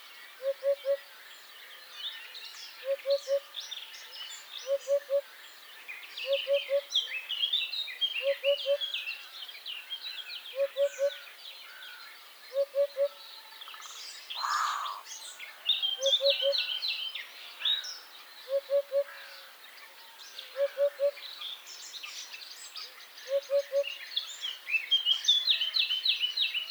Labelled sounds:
Eurasian Hoopoe (Upupa epops)